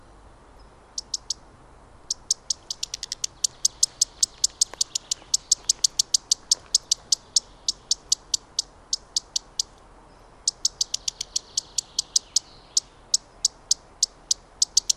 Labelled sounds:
Common Redstart (Phoenicurus phoenicurus)
- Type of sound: alarm call
- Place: Vantaa, Helsinki, Uusimaa, Finland
- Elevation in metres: 40
- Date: 2014-07-05 09:00
- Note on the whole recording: Carrying food, presumably youngster nearby